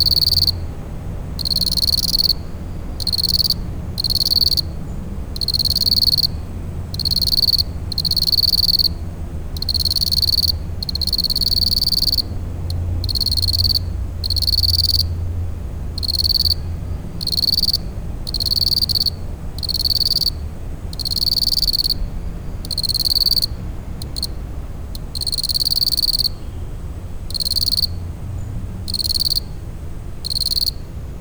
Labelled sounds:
Loxoblemmus parabolicus
- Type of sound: calling song
- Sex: male
- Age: adult
- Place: West Sumatra, Maninjau, Indonesia
- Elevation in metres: 500
- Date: 1995-03-19 21:30
- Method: studio recording
- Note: Filename: 2493loxo.wav; light: artificial light; tape no.: D30; filter: cut below 500 Hz; in kleiner Plastikdose; ab 1.16.05 rel. lange Sequenzen